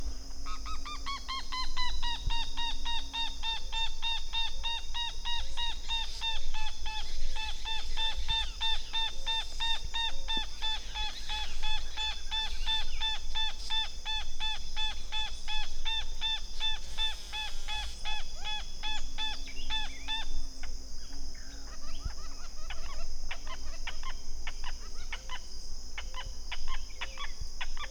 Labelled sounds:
Wattled Jacana (Jacana jacana)
- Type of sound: song
- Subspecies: jacana
- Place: Reserva Biologica do Gurupi, Brazil
- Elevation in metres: 190
- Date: 2013-07-10 07:30
- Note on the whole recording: Habitat: wetland along a small river between terra firme forest and grassland